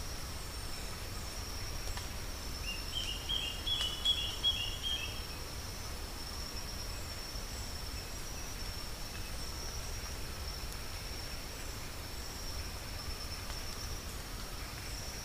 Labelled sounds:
Willis's Antbird (Cercomacroides laeta)
- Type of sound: song
- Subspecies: sabinoi
- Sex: male
- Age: adult
- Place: RPPN Gargaú, Santa Rita-PB, Paraíba, Brazil
- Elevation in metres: 30
- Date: 2022-08-16 06:00